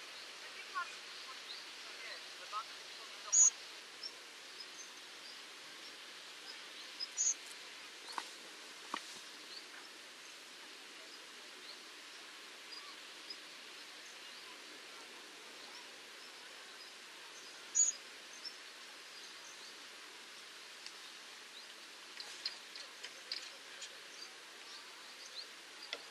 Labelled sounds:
Dunnock (Prunella modularis)
- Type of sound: call